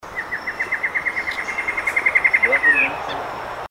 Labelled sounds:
Black-hooded Antshrike (Thamnophilus bridgesi)
- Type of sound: song
- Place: Carara National Park, Puntarenas Province, Costa Rica
- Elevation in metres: 20
- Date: 2014-01-19 09:30